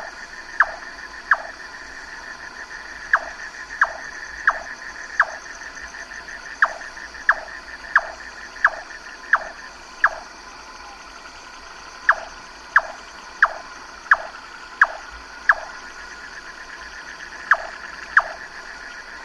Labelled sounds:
Large-tailed Nightjar (Caprimulgus macrurus)
- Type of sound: song